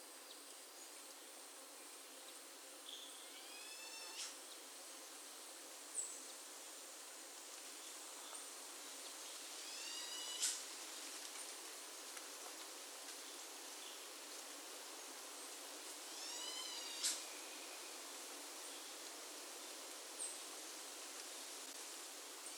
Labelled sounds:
White-throated Woodcreeper (Xiphocolaptes albicollis)